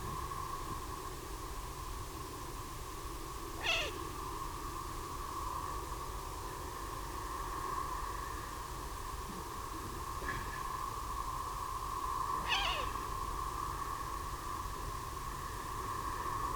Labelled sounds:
Long-eared Owl (Asio otus)
- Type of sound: alarm call, call, flight call, nocturnal flight call
- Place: Tjele, Viborg Municipality, Central Denmark Region, Denmark
- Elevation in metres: 10
- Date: 2023-11-01 04:00